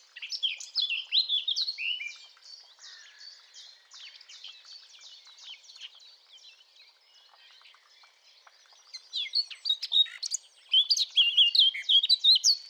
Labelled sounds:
Eurasian Blackcap (Sylvia atricapilla)